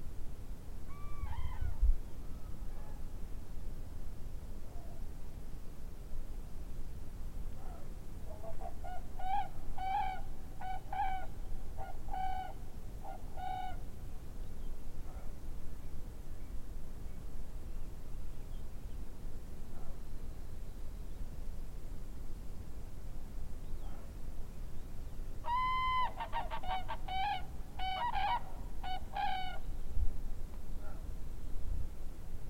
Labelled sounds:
Common Crane (Grus grus)
- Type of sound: call